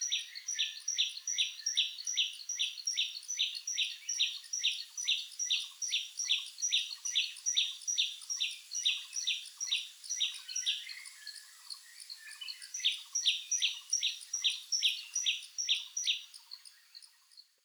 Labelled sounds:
Common Tailorbird (Orthotomus sutorius)
- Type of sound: song